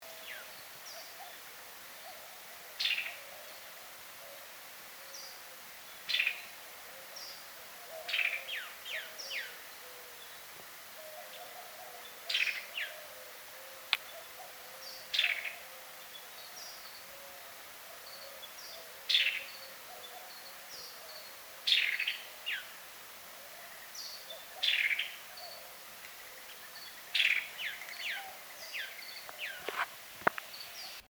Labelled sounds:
Summer Tanager (Piranga rubra)
- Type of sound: call
- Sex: male
- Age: adult
- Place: Cibola Valley Conservation Area, La Paz County, Arizona, United States
- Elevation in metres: 80
- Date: 2020-05-21 05:30
- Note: About 20m away in cottonwood grove. Second year male identified by mottled red and yellow plumage